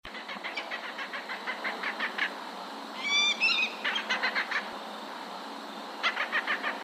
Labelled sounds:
Peregrine Falcon (Falco peregrinus)
- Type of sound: call
- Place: Palmyra, NJ, United States
- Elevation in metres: 5
- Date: 2008-10-05